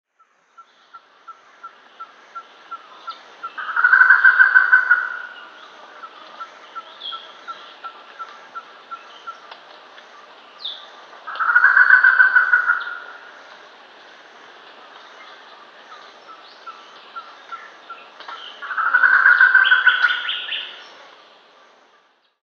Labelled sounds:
Germain's Peacock-Pheasant (Polyplectron germaini)
- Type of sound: call
- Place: Cat Tien National Park, Cochinchina, Vietnam
- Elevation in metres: 100
- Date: 2003-03-01